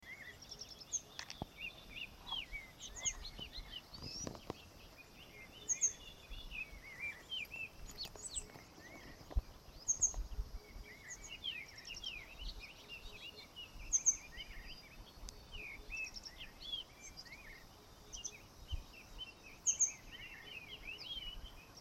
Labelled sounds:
Grey Wagtail (Motacilla cinerea)
- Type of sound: call
- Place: Yuksom, West Sikkim, Sikkim, India
- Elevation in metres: 1600
- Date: 2016-05-12 07:28